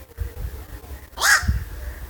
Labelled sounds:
Black-crowned Night Heron (Nycticorax nycticorax)
- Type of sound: call
- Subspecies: hoactli
- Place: Santa Ana, Guasca, Cundinamarca, Colombia
- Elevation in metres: 2700
- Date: 2016-10-07 17:38
- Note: Flight call